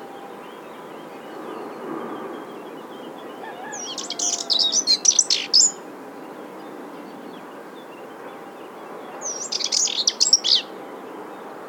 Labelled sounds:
Moltoni's Warbler (Curruca subalpina)
- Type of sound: song